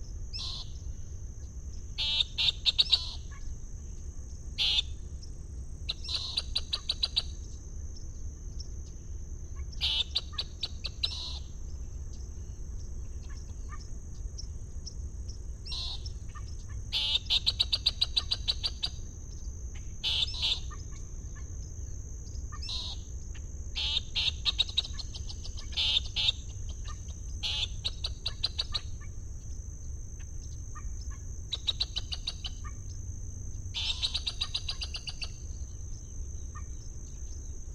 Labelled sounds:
Northern Jacana (Jacana spinosa)
- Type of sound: call